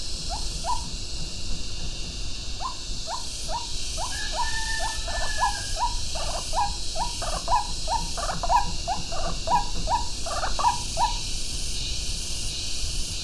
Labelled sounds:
White-breasted Waterhen (Amaurornis phoenicurus)
- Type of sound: song